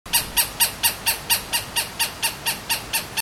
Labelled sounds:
Bicolored Hawk (Accipiter bicolor)
- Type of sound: call
- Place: Cedral, Provincia de Puntarenas, Costa Rica
- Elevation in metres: 1100
- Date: 2022-09-18 08:30